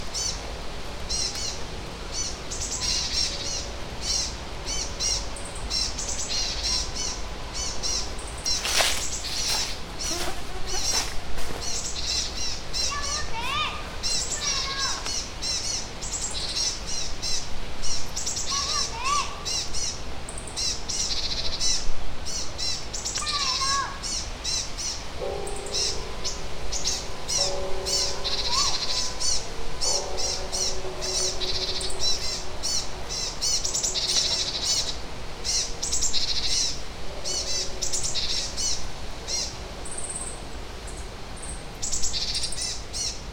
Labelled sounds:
Yellow-bellied Tit (Pardaliparus venustulus)
- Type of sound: alarm call, call
- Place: Dongzhai Nature Reserve, Henan Province, China
- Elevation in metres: 180
- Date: 2017-04-30 11:00